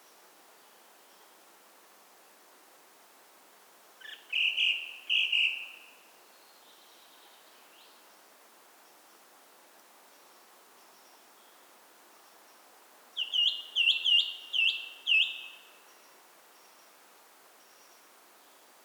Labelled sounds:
Song Thrush (Turdus philomelos)
- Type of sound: song